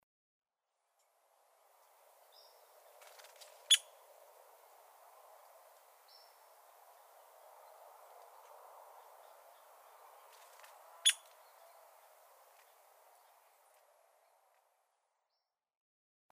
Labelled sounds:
Striped Woodpecker (Veniliornis lignarius)
- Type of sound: call
- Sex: male
- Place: Contulmo, Arauco Province, Bio-Bio, Chile
- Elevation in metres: 10
- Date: 2014-04-27 13:30
- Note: Natural vocalization when foraging between Myrceugenia exsucca